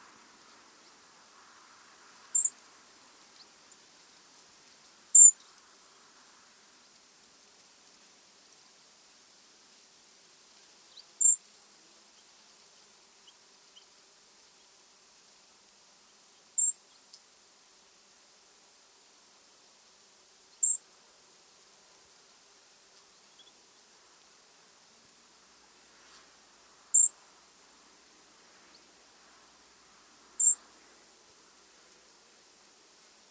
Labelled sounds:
European Robin (Erithacus rubecula)
- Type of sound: call